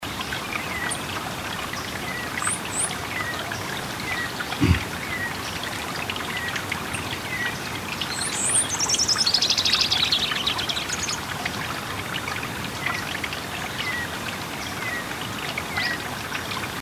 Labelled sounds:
White-winged Brushfinch (Atlapetes leucopterus)
- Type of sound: duet
- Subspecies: paynteri
- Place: Zamora-Chinchipe: 1 km N Valladolid, Ecuador
- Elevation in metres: 1770
- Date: 2012-08-31 06:30